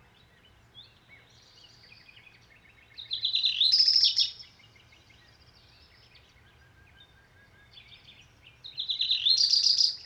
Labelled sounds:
Black Redstart (Phoenicurus ochruros)
- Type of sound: song